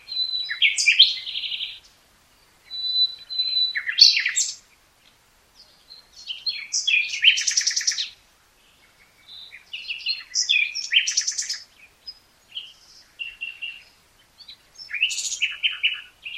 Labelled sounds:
Common Nightingale (Luscinia megarhynchos)
- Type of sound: song